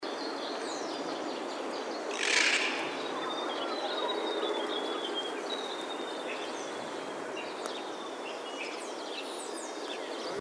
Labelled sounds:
New Zealand Kaka (Nestor meridionalis)
- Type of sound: flight call
- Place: Waipapa Ecological Area, Pureora Forest, North Island, New Zealand
- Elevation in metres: 300
- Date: 2014-11-14 09:00
- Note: Single flight call from one individual (different from XC206337) flying low at edge of fairly native podocarp-dominated forest